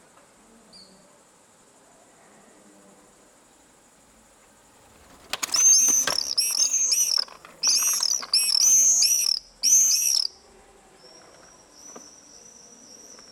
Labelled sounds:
Common Swift (Apus apus)
- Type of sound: call